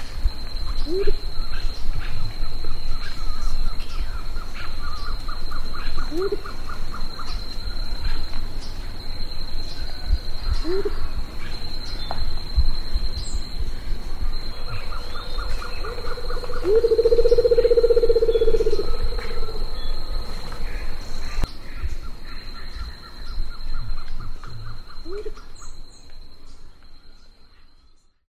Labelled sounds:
Amazonian Motmot (Momotus momota)
- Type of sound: long song